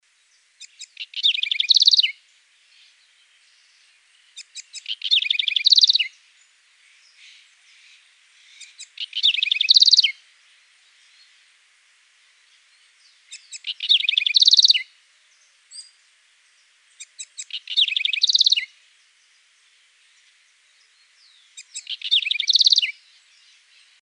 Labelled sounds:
House Wren (Troglodytes aedon)
- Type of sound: song
- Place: Montevideo-Jardin Botanico, Uruguay
- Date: 2003-08-31